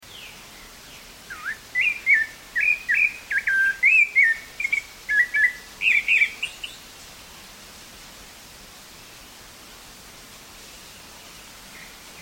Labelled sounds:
Rufous-bellied Thrush (Turdus rufiventris)
- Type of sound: song
- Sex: male
- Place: Campo Mourão, estado do Paraná., Brazil
- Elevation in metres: 500
- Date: 2016-10-01 08:00